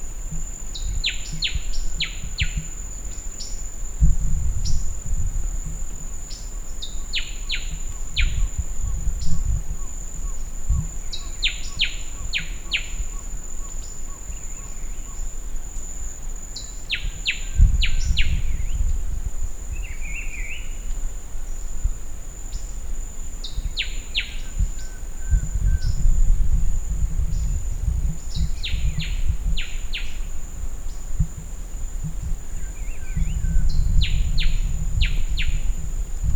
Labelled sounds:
Buff-breasted Wren (Cantorchilus leucotis)
- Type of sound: call